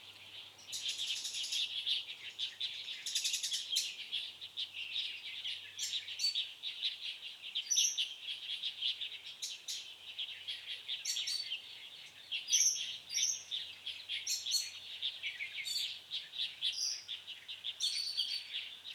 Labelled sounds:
Chinese Blackbird (Turdus mandarinus)
- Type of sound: call
- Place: 梦清园, Jingan, Shanghai, Shang Hai Shi, China
- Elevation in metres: 10
- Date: 2023-02-27 11:14